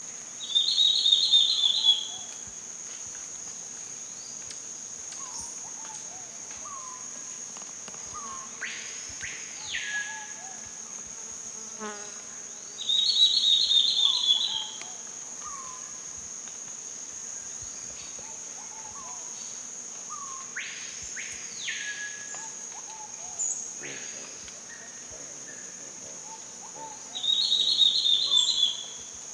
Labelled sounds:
Ferruginous-backed Antbird (Myrmoderus ferrugineus)
- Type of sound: song
- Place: Rio Grande area, Bolivar, Venezuela
- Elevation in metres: 100
- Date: 2002-07-23 07:00
- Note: ID certainty 100%. (Archiv. tape 151 side A track 23 seq. A)